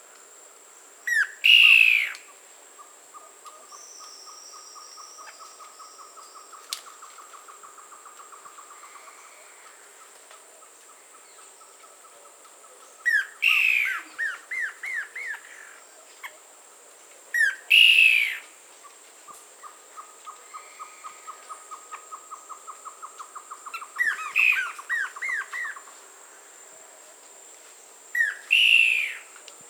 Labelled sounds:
Riparian Antbird (Cercomacroides fuscicauda)
- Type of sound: call, song
- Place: Santa Rita, Río Yavarí, Loreto, Peru
- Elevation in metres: 80
- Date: 2019-01-14 08:50